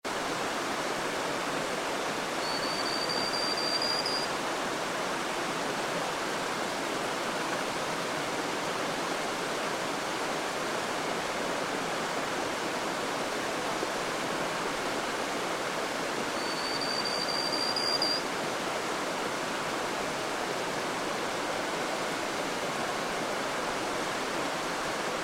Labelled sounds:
Luzon Water Redstart (Phoenicurus bicolor)
- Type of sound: song
- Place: Luzon; Mt. Polis, Philippines
- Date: 2010-04-12
- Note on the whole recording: Previously published on AVoCet as AV10859. Certainty: 100%. ID determined by: seen. GPS: estimate from Google Earth